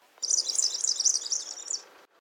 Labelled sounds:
Red-backed Fairywren (Malurus melanocephalus)
- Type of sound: subsong
- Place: Desailly, Mareeba Shire, Queensland, Australia
- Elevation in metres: 440
- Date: 2022-08-05 09:51